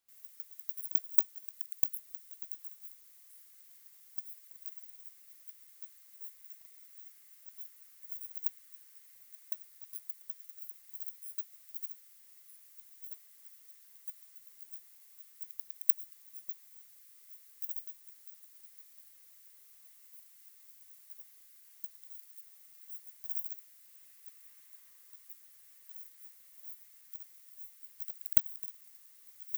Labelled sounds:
Common Noctule (Nyctalus noctula)
- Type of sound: social call
- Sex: male
- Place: Frauenfeld, Frauenfeld District, Thurgau, Switzerland
- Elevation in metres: 380
- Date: 2024-03-20 19:59
- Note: Bats flying near bat boxes